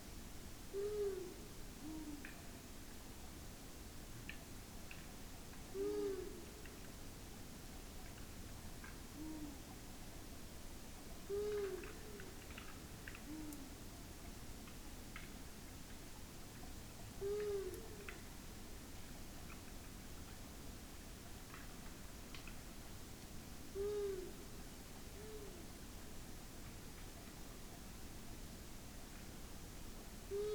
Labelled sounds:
Long-eared Owl (Asio otus)
- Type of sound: song